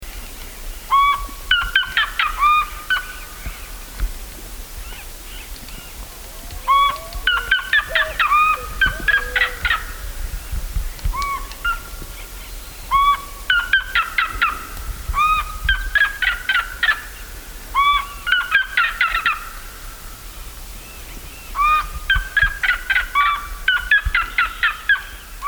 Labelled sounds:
Black-legged Seriema (Chunga burmeisteri)
- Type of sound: call, song
- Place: Boyuibe Road, Bolivia
- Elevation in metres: 800
- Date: 2019-07-06 07:50
- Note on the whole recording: several families calling/singing